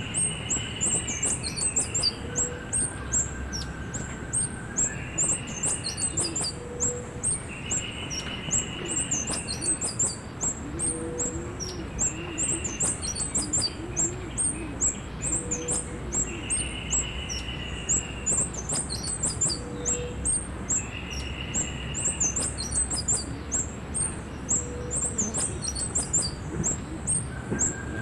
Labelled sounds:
Stripe-throated Hermit (Phaethornis striigularis)
- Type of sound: song